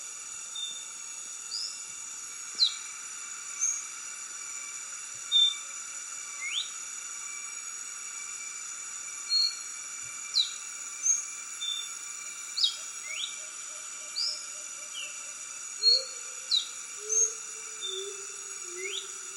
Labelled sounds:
Philippine Leaf Warbler (Phylloscopus olivaceus)
- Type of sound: song
- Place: PICOP, Bislig, Mindanao, Philippines
- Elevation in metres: 160
- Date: 2016-05-31 15:30